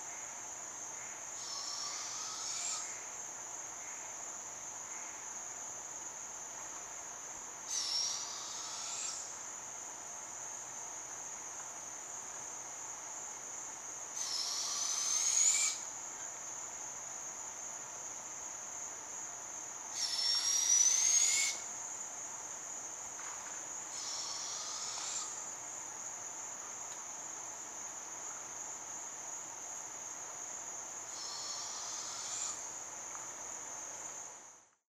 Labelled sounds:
Barred Owl (Strix varia)
- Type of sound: begging call